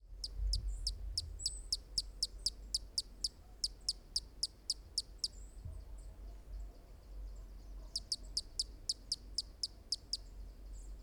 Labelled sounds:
White-eared Hummingbird (Basilinna leucotis)
- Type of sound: call, song
- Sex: male
- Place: Magdalena Contreras (near Ciudad de México), Distrito Federal, Mexico
- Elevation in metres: 3300
- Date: 2017-02-05 09:00
- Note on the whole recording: Record Microphone Parabolic Ornitronik 23" and zoom h4n pro